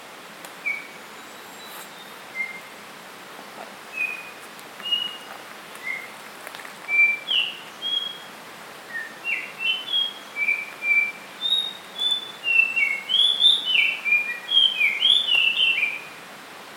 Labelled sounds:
White-browed Shortwing (Brachypteryx montana)
- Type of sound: song
- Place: Gunung Gede, Java, Indonesia
- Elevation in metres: 2200
- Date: 2018-02-27 08:17